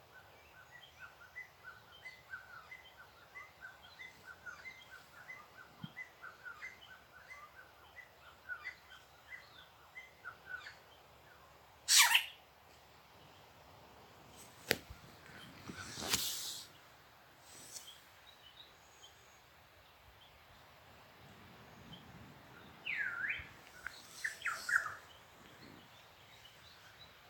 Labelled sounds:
Green Oriole (Oriolus flavocinctus)